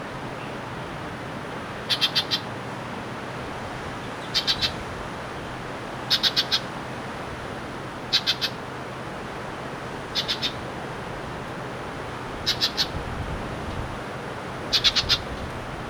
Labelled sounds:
Seychelles Warbler (Acrocephalus sechellensis)
- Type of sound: alarm call
- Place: Cousin Island Special Reserve, Seychelles
- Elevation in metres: 20
- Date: 2022-02-08 13:30